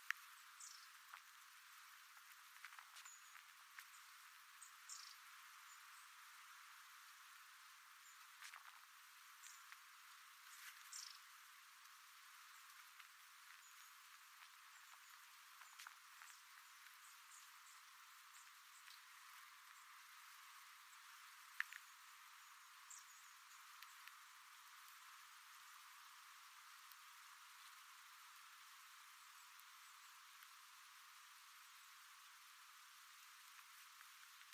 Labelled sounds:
Long-tailed Tit (Aegithalos caudatus)
- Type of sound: call